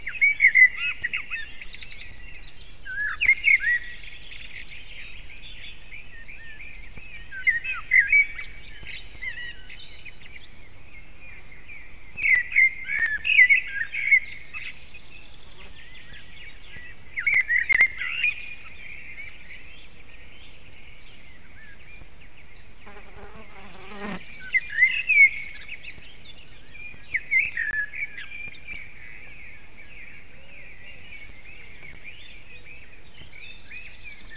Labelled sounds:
Common Blackbird (Turdus merula)